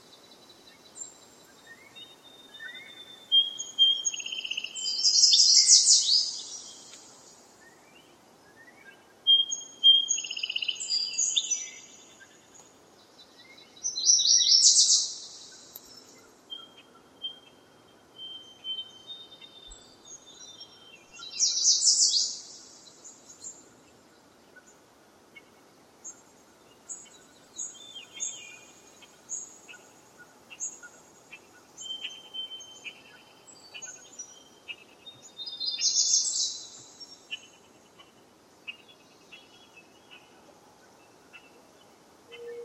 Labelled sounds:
American Yellow Warbler (Setophaga aestiva)